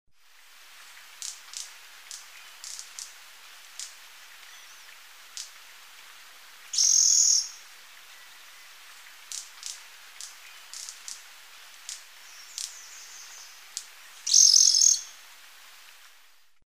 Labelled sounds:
Bronze-olive Pygmy Tyrant (Pseudotriccus pelzelni)
- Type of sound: song
- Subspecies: annectens
- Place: Pichincha: Reserva Maquipucuna, Ecuador
- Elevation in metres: 1350
- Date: 1993-03-09 09:15
- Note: Moore et al. 2013: Bird Sounds of Ecuador DVD. ML58046